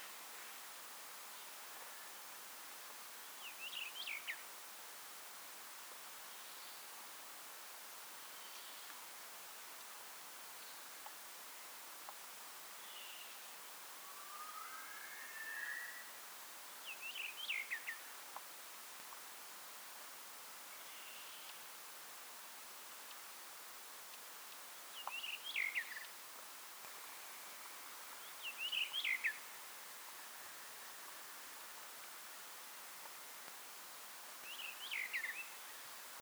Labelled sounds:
Common Rock Thrush (Monticola saxatilis)
- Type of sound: song